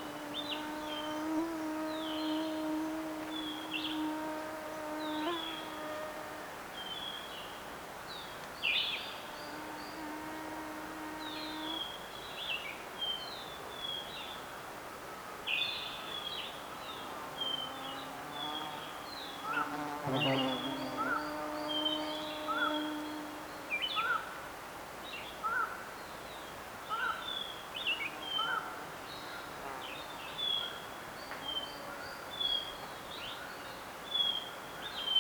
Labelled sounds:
Highland Tinamou (Nothocercus bonapartei)
- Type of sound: song